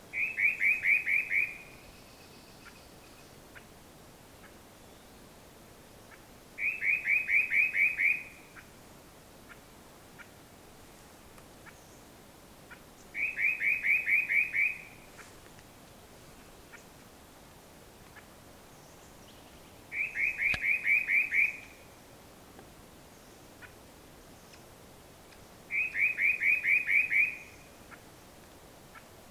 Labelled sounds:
Spot-breasted Parrotbill (Paradoxornis guttaticollis)
- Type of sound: call
- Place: Pahompok National Park, Fang, Chiang Mai, Thailand
- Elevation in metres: 900
- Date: 2013-11-25 12:00